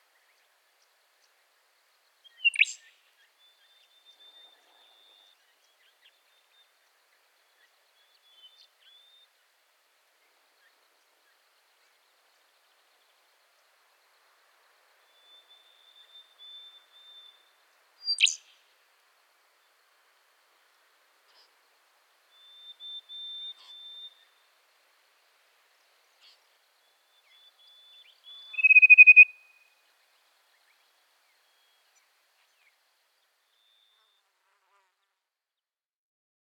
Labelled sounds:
Rufous Songlark (Cincloramphus mathewsi)
- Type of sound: song